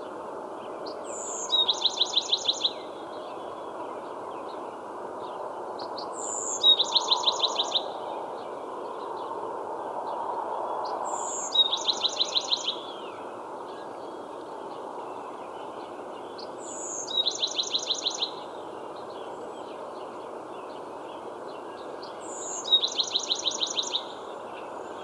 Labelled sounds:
Bewick's Wren (Thryomanes bewickii)
- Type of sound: song